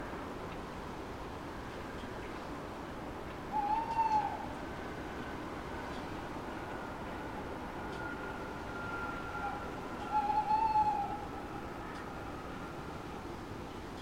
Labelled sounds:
Tawny Owl (Strix aluco)
- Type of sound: song
- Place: Great Britain (near London), Greater London, England, United Kingdom
- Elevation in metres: 70
- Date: 2020-09-15 20:00
- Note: Unmodified recording using Tascam DR-05x Back ground noise is mostly the London Underground